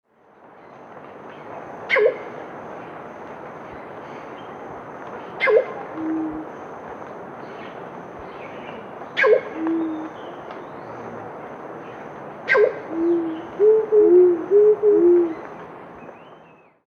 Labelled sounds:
Green-billed Coucal (Centropus chlororhynchos)
- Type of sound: song
- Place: Kitulgala, Sri Lanka
- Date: 2002-12-23